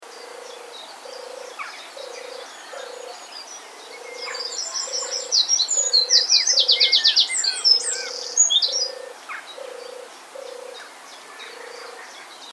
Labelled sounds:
Eurasian Wren (Troglodytes troglodytes)
- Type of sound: song
- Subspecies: indigenus
- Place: Martin Down NR, New Forest District, Hampshire, England, United Kingdom
- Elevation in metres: 140
- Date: 2016-06-18 13:51